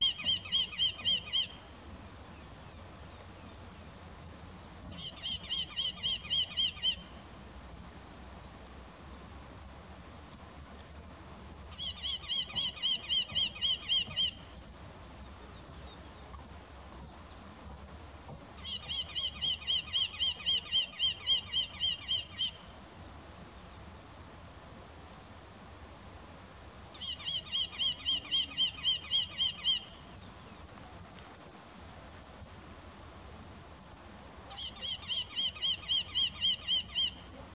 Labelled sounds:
Algerian Nuthatch (Sitta ledanti)
- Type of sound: song
- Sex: male
- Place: Bouafrane, Jijel Province, Algeria
- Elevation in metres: 950
- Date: 2018-12-20 10:35